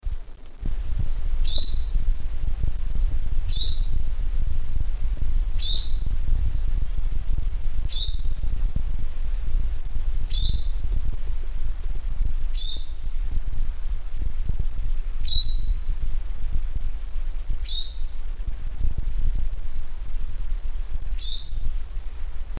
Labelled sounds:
Plain-brown Woodcreeper (Dendrocincla fuliginosa)
- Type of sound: call
- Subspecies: ridgwayi
- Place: Mindo, Pichincha, Ecuador
- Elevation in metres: 1450
- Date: 2005-05-30 9:45